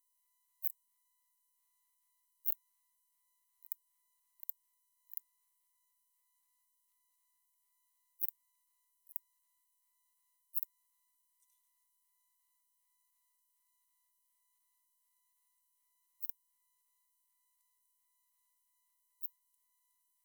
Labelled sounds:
Mediterranean Katydid (Phaneroptera nana)